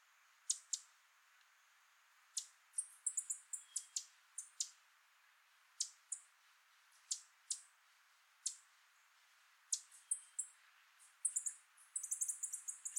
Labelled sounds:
Ashy-throated Bush Tanager (Chlorospingus canigularis)
- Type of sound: song